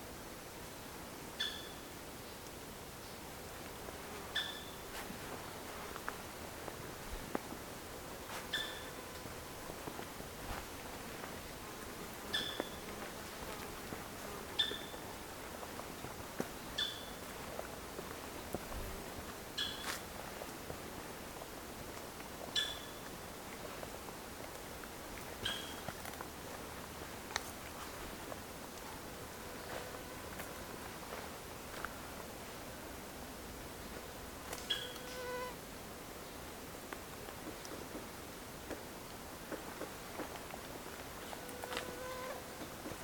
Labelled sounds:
Lineated Woodpecker (Dryocopus lineatus)
- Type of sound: call